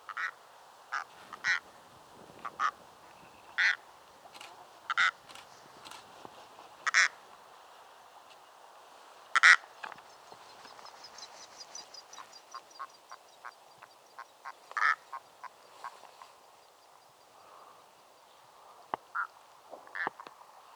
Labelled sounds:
Red-throated Loon (Gavia stellata)
- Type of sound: alarm call, call, flight call, song, defensive calls, territorial song
- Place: Stokkseyri, Southern Region, Iceland
- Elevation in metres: 0
- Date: 2018-08-16 20:00